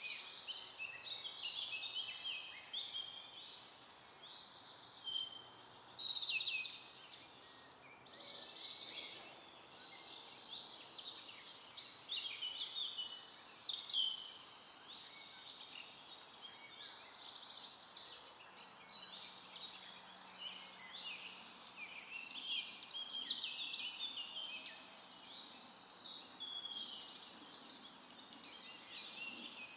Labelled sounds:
Collared Flycatcher (Ficedula albicollis)